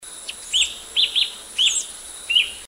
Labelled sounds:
Red-tailed Greenbul (Criniger calurus)
- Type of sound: call
- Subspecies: calurus
- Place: N16 between Ekondo Titi and Mundemba, Cameroon
- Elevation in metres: 100
- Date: 2012-03-28
- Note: A small group calling from a vine tangle